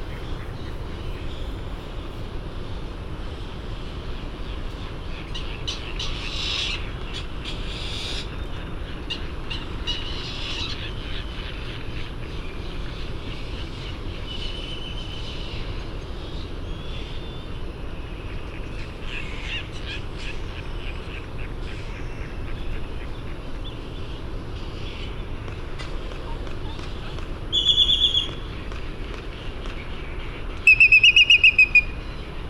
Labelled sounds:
Laysan Albatross (Phoebastria immutabilis)